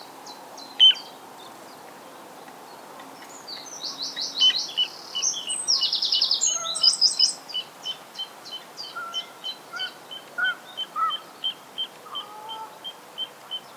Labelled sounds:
Little Ringed Plover (Charadrius dubius)
- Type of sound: flight call, song
- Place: De Zoom - Kalmthoutse Heide (near Essen), Antwerpen, Vlaanderen, Belgium
- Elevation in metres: 20
- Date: 2020-03-23 00:00